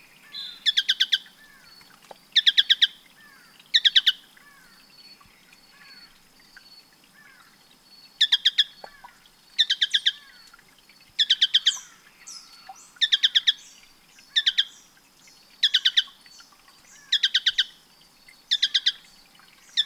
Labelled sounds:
Mouse-colored Tapaculo (Scytalopus speluncae)
- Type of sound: chamado